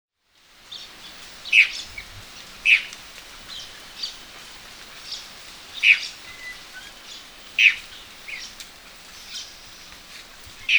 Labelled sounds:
Saturnine Antshrike (Thamnomanes saturninus)
- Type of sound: call
- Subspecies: saturninus
- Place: Cristalino Jungle Lodge, MT, Brazil
- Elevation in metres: 200
- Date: 2011-08-22 10:00